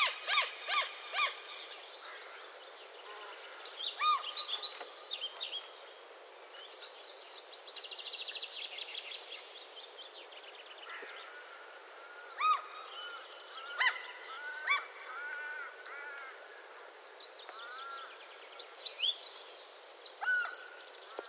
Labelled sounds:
Common Gull (Larus canus)